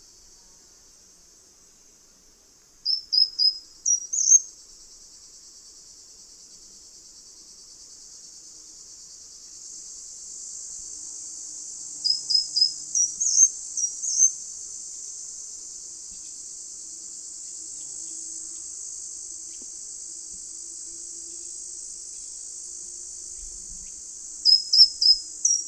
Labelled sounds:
Short-toed Treecreeper (Certhia brachydactyla)